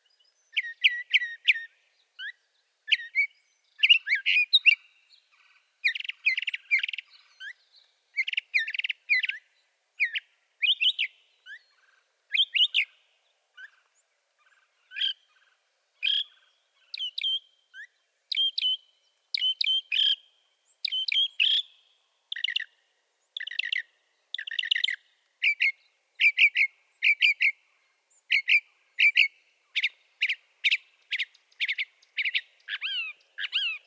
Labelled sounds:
Northern Mockingbird (Mimus polyglottos)
- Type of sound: song